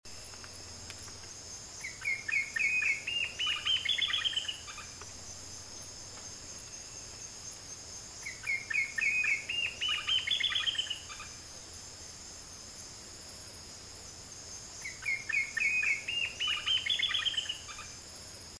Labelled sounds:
Dusky Antbird (Cercomacroides tyrannina)
- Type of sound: duet
- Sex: female, male
- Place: Camino Comunidad Nasa - Florencia, Caqueta, Colombia
- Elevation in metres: 340
- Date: 2021-04-23 15:30